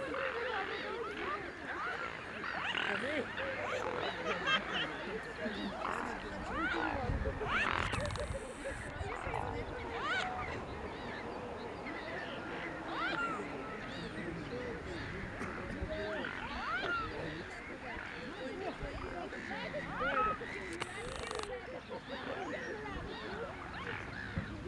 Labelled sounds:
Mute Swan (Cygnus olor)
- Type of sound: call